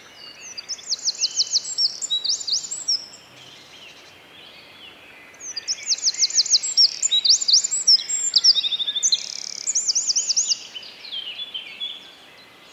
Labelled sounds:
Eurasian Wren (Troglodytes troglodytes)
- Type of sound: song